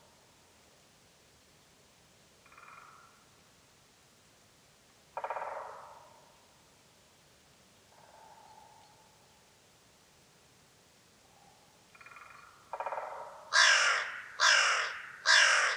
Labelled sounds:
Hooded Crow (Corvus cornix)
- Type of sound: call